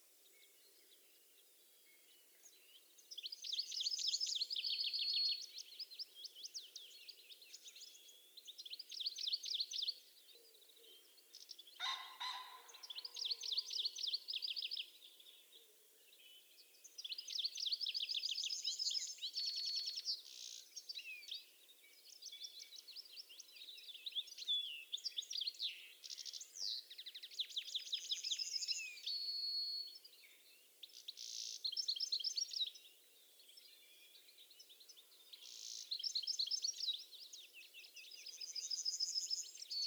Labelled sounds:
European Goldfinch (Carduelis carduelis)
- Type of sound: song